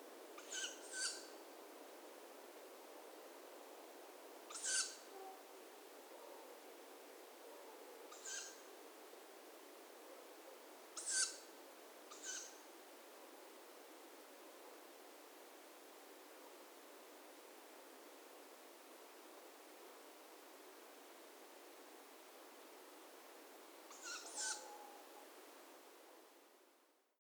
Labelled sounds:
Tawny Owl (Strix aluco)
- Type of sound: begging call